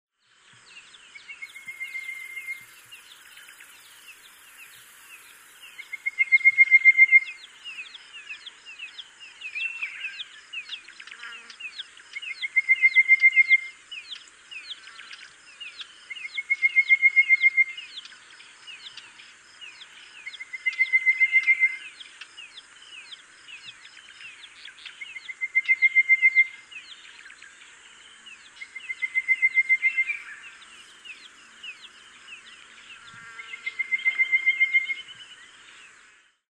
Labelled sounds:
Orange-breasted Bushshrike (Chlorophoneus sulfureopectus)
- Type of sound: song
- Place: Nylsvley Nature Reserve, Limpopo, South Africa
- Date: 2013-02-02 17:00